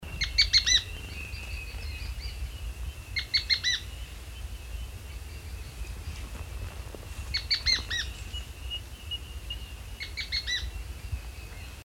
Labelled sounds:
Rusty-headed Spinetail (Synallaxis fuscorufa)
- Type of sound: song
- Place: Magdalena: San Lorenzo ridge, Sierra Nevada de Santa Marta, Colombia
- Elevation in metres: 2580
- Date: 2007-02-06 06:50
- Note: Humid forest. Krabbe (2008) cut 2. Tape reference: A 390-394